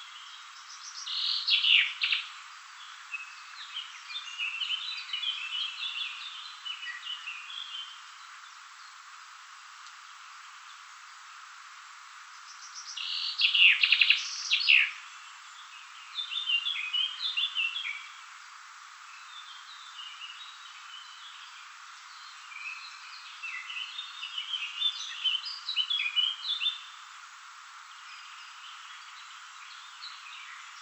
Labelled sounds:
Common Chaffinch (Fringilla coelebs)
- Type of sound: song